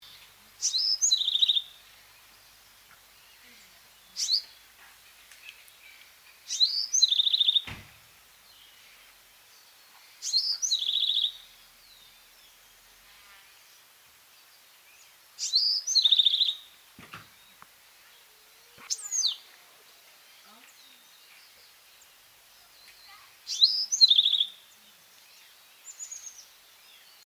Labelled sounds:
Bewick's Wren (Thryomanes bewickii)
- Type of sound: song
- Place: Madera Canyon, Santa Cruz Co., Arizona, United States
- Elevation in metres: 1500
- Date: 2019-08-04 07:00